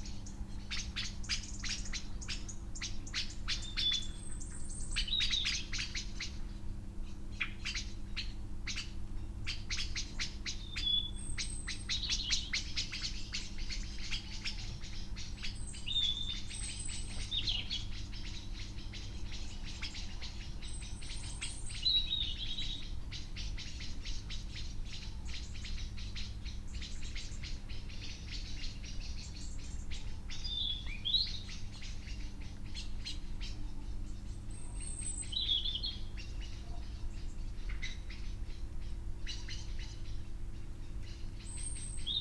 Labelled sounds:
Common Blackbird (Turdus merula)